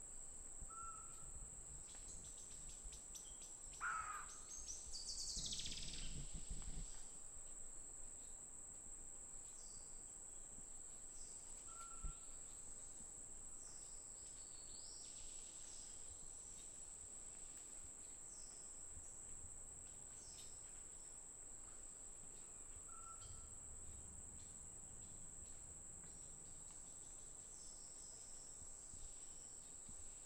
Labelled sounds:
Sao Tome Scops Owl (Otus hartlaubi)
- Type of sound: song
- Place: Monte Carmo, Sao Tome
- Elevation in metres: 250
- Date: 2013-04-28 12:00
- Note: Bird seen (brown phase). Photo available. Calling at mid-day darkened to dusk by heavy rainclouds. A different individual is calling in the distance